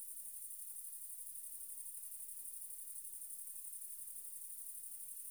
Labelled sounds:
Great Green Bush-cricket (Tettigonia viridissima)
- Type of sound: calling song
- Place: Plasmolen, Riethorsterweg, Netherlands
- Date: 2023-07-08